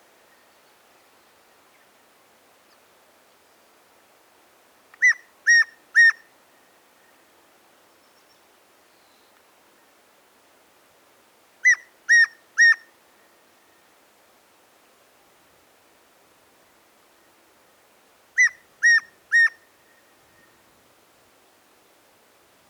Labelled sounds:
Tawny Antpitta (Grallaria quitensis)
- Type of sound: song